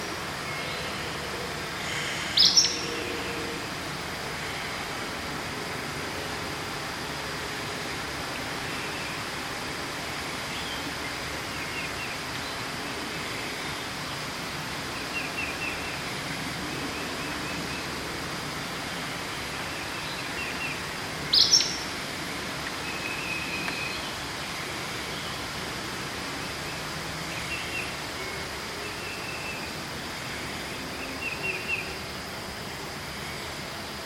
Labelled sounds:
Acadian Flycatcher (Empidonax virescens)
- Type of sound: song
- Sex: male
- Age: adult
- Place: Miami Township (near Cleves), Hamilton County, Ohio, United States
- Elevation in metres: 240
- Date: 2023-05-31 08:05
- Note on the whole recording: Male singing from low on bare branch at edge of mature (mostly deciduous) forest with moderate understory